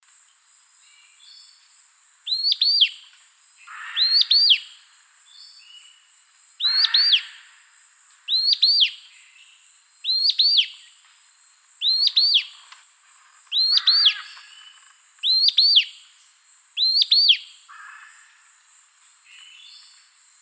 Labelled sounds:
Dot-backed Antbird (Hylophylax punctulatus)
- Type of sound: song
- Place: R’o Yanayacu area near Muyuna lodge, Loreto, Peru
- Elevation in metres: 90
- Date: 2015-05-27 15:30